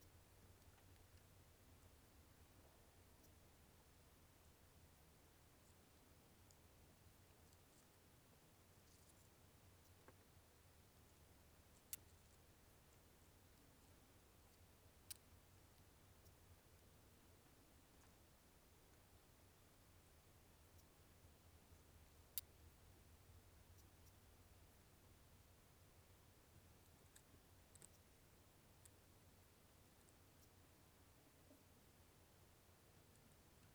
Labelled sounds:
Speckled Bush-cricket (Leptophyes punctatissima)
- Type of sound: calling song